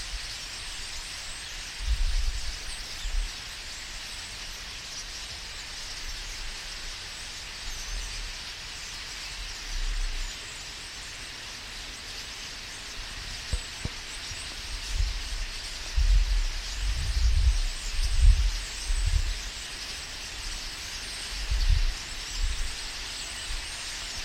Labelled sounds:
Common Starling (Sturnus vulgaris)
- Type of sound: call